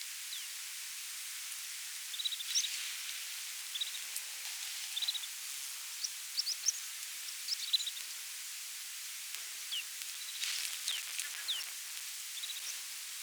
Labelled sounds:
Snow Bunting (Plectrophenax nivalis)
- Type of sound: flight call
- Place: Ouessant, Finistère, Bretagne, France
- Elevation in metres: 30
- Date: 2021-11-06 09:30